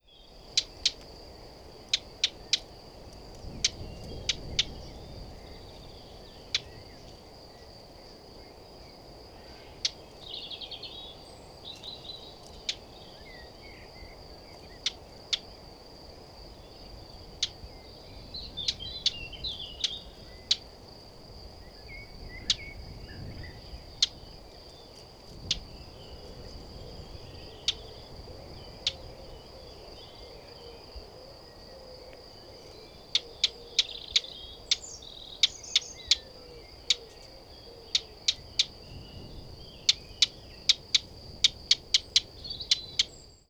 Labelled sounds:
Eastern Subalpine Warbler (Curruca cantillans)
- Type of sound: call
- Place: Causses du Quercy Natural Regional Park (near Caniac-du-Causse), Lot, Occitanie, France
- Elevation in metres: 400
- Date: 2021-04-17 18:25